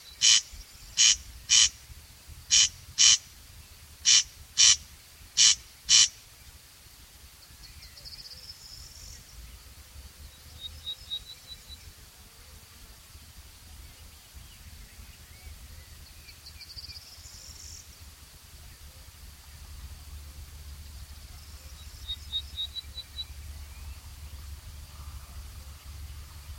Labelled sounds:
Corn Crake (Crex crex)
- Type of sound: song